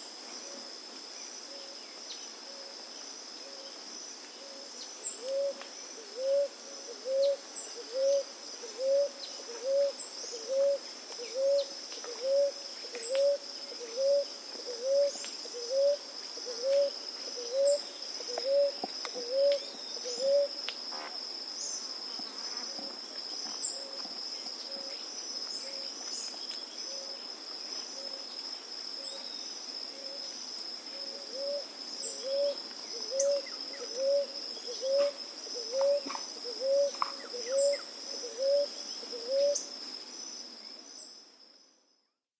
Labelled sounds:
Ruddy Ground Dove (Columbina talpacoti)
- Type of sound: song